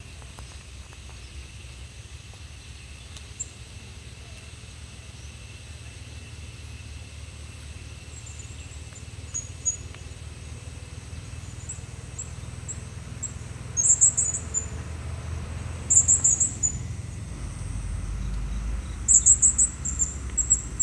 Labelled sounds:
Vernal Hanging Parrot (Loriculus vernalis)
- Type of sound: call, flight call
- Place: Vythiry (near Pookode), Wayanad, Kerala, India
- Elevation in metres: 850
- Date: 2019-08-31 17:30